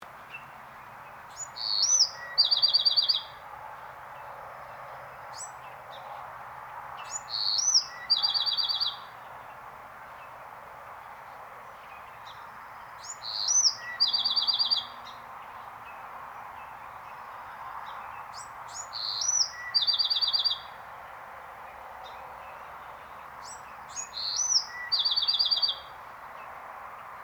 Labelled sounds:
Bewick's Wren (Thryomanes bewickii)
- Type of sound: song
- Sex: male
- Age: adult
- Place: 102 Ranch, Washoe County, Nevada, United States
- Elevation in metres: 1300
- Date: 2020-06-17 07:00
- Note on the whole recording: About 7m away in riparian corridor near edge of sagebrush